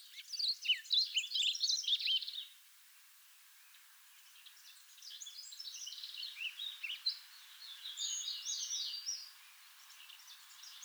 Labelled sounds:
Warbling Vireo (Vireo gilvus)
- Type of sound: subsong